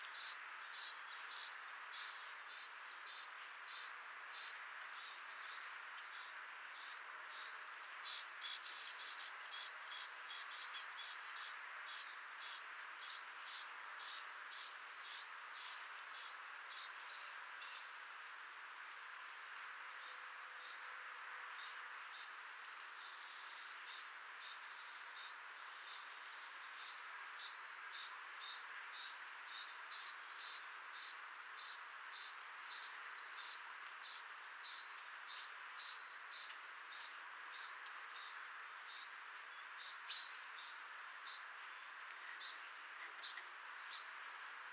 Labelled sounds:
Common Cuckoo (Cuculus canorus)
- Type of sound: begging call